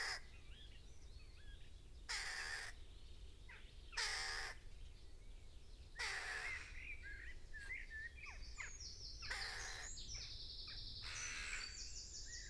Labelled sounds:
Western Jackdaw (Coloeus monedula)
- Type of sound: call